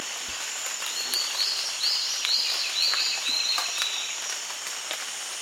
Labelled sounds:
Spot-backed Antbird (Hylophylax naevius)
- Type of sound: song
- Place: Regina, Rivière de la Manaré, French Guiana
- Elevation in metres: 50
- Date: 2019-04-19 08:30